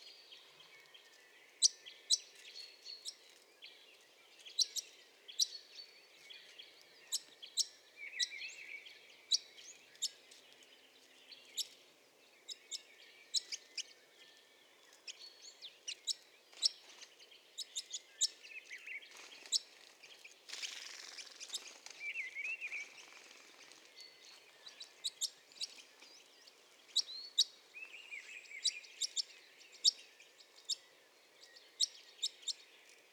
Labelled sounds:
Red Crossbill (Loxia curvirostra)
- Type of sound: flight call